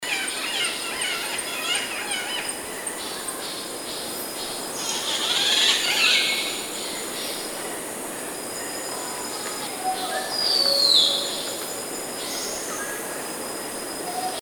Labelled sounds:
Grey-capped Cicadabird (Edolisoma remotum)
- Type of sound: call, song
- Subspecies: saturatius
- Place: near Hambere, Kolombangara, New Georgia Group, Western Province, Solomon Islands
- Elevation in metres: 10
- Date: 2015-09-08 07:54